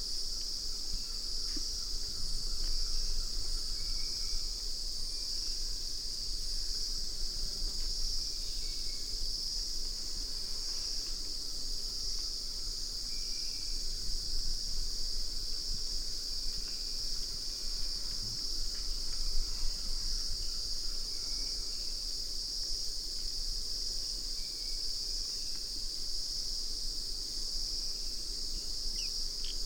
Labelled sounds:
Red-headed Manakin (Ceratopipra rubrocapilla)
- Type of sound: vocalizations while displaying
- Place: TI Coatá-Laranjal, south of Borba, AM, Brazil
- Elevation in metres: 30
- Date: 2004-08-13 07:02
- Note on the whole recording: humid forest - 2 males, displaying side by side